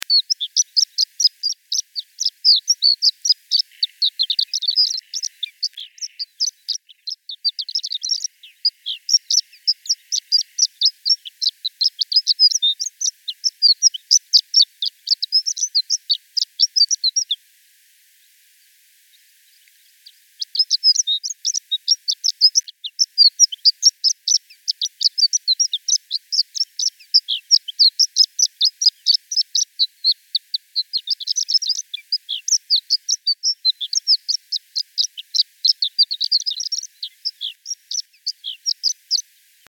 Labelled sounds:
Horned Lark (Eremophila alpestris)
- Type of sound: dawnsong
- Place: Trail Ridge Road, Larimer Co., Colorado, United States
- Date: 2007-07-01 05:35